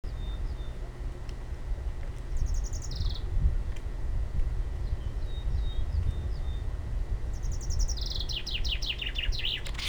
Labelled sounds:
Common Chaffinch (Fringilla coelebs)
- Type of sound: song
- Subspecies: solomkoi
- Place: Donske, Ukraine
- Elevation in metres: 280
- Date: 2018-06-02 19:00
- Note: Austrian Pine forest-belts